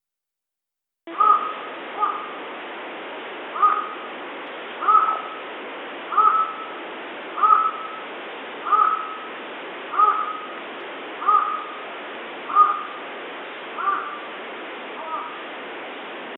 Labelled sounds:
Madagascar Serpent Eagle (Eutriorchis astur)
- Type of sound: call
- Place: Anjozorobe, Anjozorobe, Antananarivo Province, Madagascar
- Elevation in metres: 1280
- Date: 2010-09-02 08:12
- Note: Same bird / encounter as in XC498006. I didn't have recording gear at the time of this sightings, but made a video with a small point-and-shoot camera, in order to capture the call of this rare bird. This is the extracted and edited audio from that video. EDITING: amplified, and applied a lowpass and highpass filter. HABITAT: bird calling from the sub-canopy of cloud forest. BEHAVIOR: territorial. Aggressively calling, and occasionally flying to change calling post. PLUMAGE: typical adult